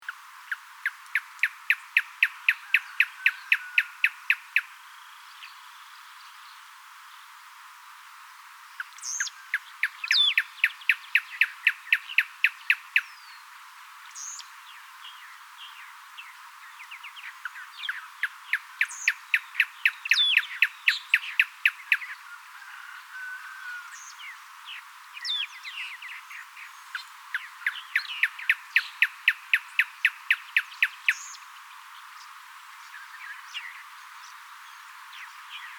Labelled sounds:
Elegant Crescentchest (Melanopareia elegans)
- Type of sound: song
- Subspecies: elegans
- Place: Ayampe, Manabi, Ecuador
- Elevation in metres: 50
- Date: 2008-01-15 13:20